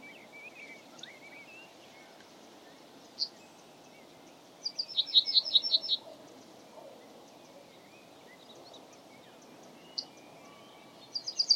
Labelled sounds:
Yellowhammer (Emberiza citrinella)